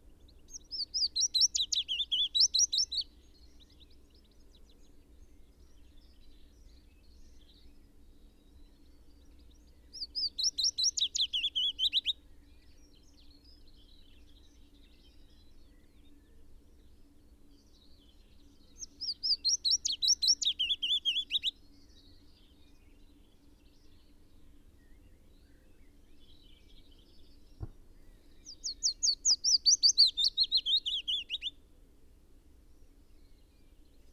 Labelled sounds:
Willow Warbler (Phylloscopus trochilus)
- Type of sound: song